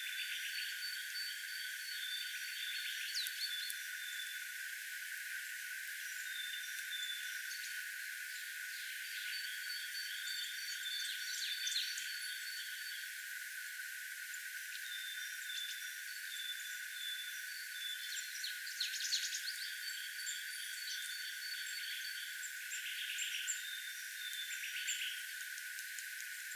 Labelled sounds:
Marsh Tit (Poecile palustris)
- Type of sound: song